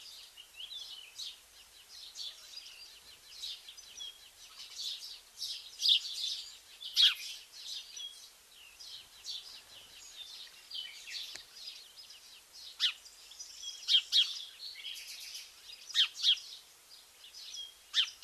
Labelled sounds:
House Sparrow (Passer domesticus)